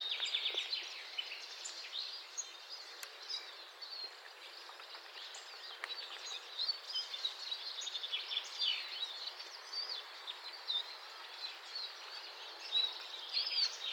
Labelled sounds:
Eurasian Siskin (Spinus spinus)
- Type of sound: call, song
- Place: Bobingen / Schwettinger -in Bayern, Germany
- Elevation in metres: 516
- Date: 2021-03-17